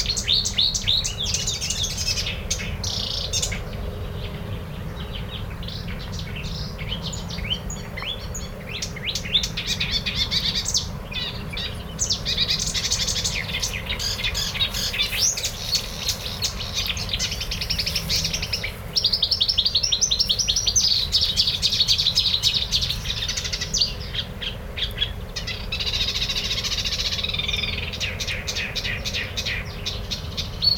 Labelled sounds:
Marsh Warbler (Acrocephalus palustris)
- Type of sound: song